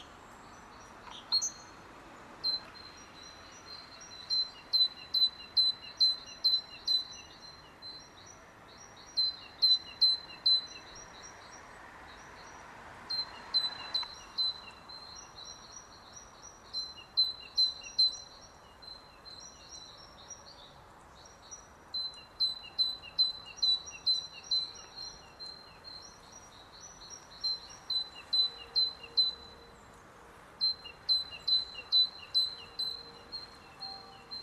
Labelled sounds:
Great Tit (Parus major)
- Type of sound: song